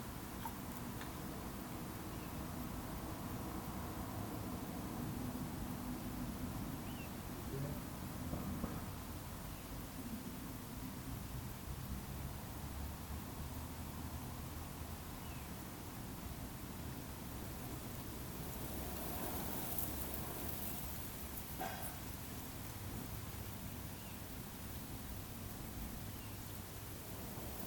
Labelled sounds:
Little Ringed Plover (Charadrius dubius)
- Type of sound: nocturnal flight call
- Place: Great Britain (near North Queensferry), Fife, Scotland, United Kingdom
- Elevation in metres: 60
- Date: 2020-08-06 23:23